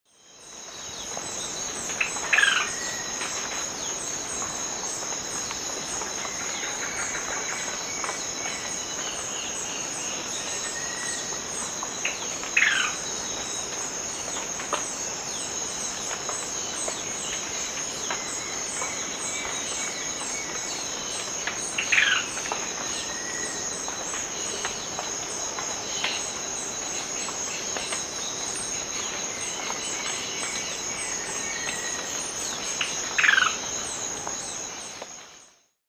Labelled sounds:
Rusty-fronted Tody-Flycatcher (Poecilotriccus latirostris)
- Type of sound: song
- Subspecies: caniceps
- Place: Pastaza: Kapawi area, left bank Río Pastaza, Ecuador
- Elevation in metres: 250